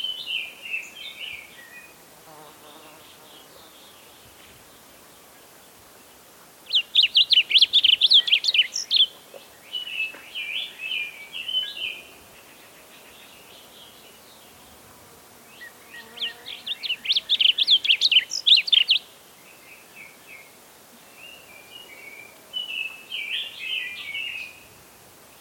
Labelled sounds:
Blue Grosbeak (Passerina caerulea)
- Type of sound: song